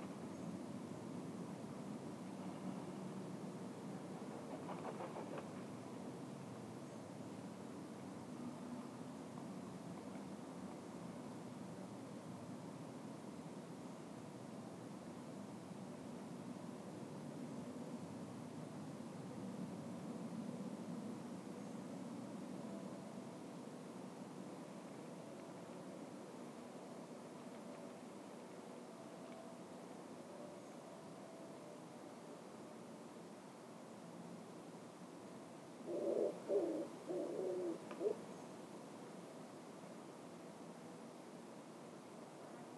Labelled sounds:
Common Wood Pigeon (Columba palumbus)
- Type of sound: song